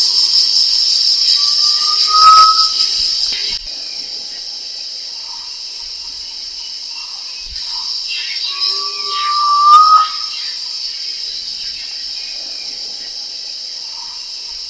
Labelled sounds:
Garnet Pitta (Erythropitta granatina)
- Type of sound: song